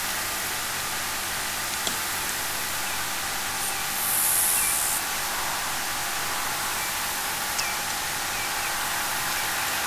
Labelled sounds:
Eurasian Dotterel (Charadrius morinellus)
- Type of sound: nocturnal flight call
- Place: Saint-Vincent-sur-Jard, Vendée, Pays de la Loire, France
- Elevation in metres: 10
- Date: 2020-08-16 02:57